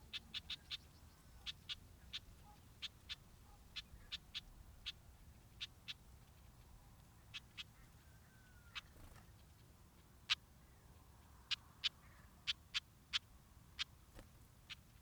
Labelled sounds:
Booted Warbler (Iduna caligata)
- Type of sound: alarm call